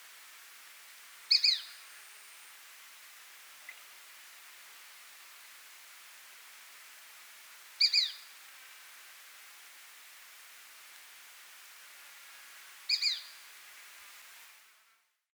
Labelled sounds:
Shikra (Accipiter badius)
- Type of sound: call